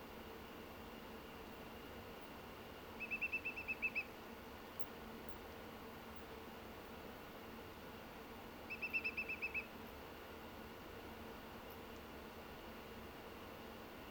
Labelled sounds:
Eurasian Whimbrel (Numenius phaeopus)
- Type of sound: nocturnal flight call
- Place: Elorrio, Bizkaia., Spain
- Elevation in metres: 240
- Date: 2023-09-06 1:25